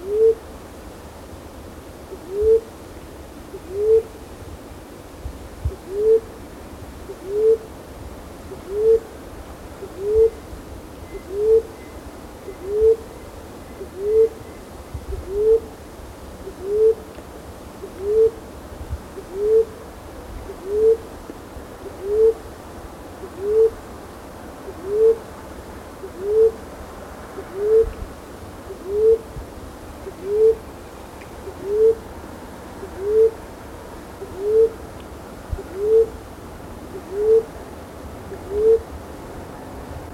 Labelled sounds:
Maroon-chested Ground Dove (Paraclaravis mondetoura)
- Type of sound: song